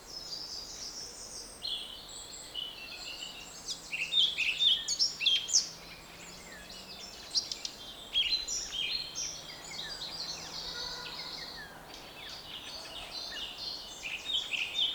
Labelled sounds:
Atlas Pied Flycatcher (Ficedula speculigera)